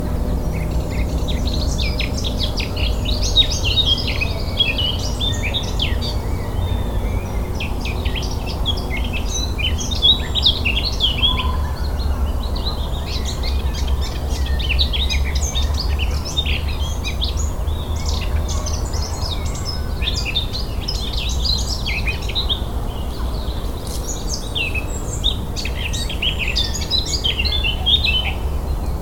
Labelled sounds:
Eurasian Blackcap (Sylvia atricapilla)
- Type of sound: song
- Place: Culloden Woods, Highland Council, Scotland, United Kingdom
- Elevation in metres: 110
- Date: 2020-05-20 19:30